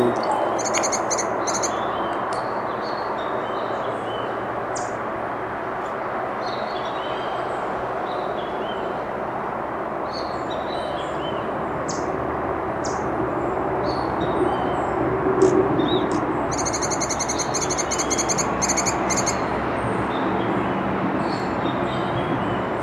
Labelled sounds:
Sapphire-bellied Hummingbird (Chrysuronia lilliae)
- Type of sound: call
- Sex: male
- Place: Isla Salamanca NNP, Sitionuevo, Magdalena, Colombia
- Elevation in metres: 0
- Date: 2016-04-02 08:00